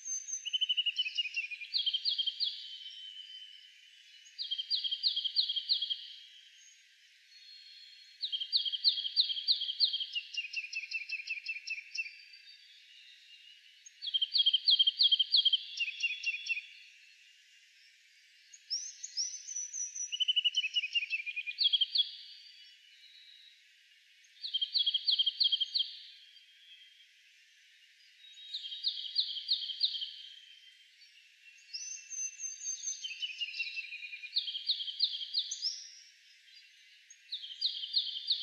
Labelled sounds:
Ruby-crowned Kinglet (Corthylio calendula)
- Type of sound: song